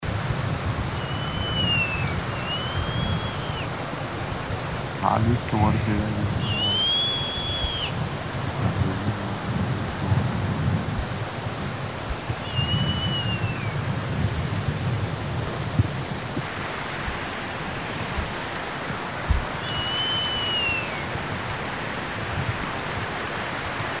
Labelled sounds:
Snowy Owl (Bubo scandiacus)
- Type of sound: call
- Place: Padjelanta, Sweden
- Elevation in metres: 900
- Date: 1982-07-14
- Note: Ref. tape B 1-35